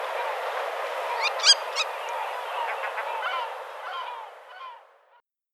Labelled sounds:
Eleonora's Falcon (Falco eleonorae)
- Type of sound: flight call
- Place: Carloforte, Provincia di Carbonia-Iglesias, Sardegna, Italy
- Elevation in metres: 10
- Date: 2017-05-10 09:00